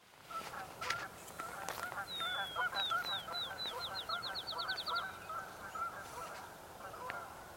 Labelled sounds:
Field Sparrow (Spizella pusilla)
- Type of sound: song
- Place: Peterborough, Peterborough County, Ontario, Canada
- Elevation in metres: 220
- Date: 2015-04-25 08:00
- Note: Field sparrow singing at Haroldtown CA...Later in the morning, thought I would get a cleaner recording but CAGO were honking and the bird stopped singing after one phrase